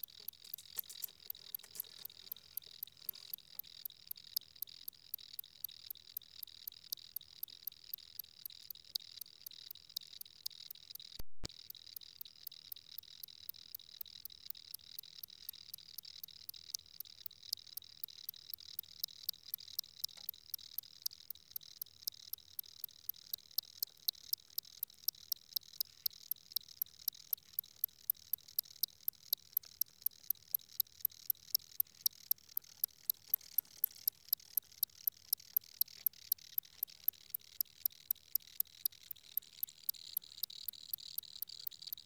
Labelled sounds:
Field Cricket (Gryllus campestris)
- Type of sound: courtship song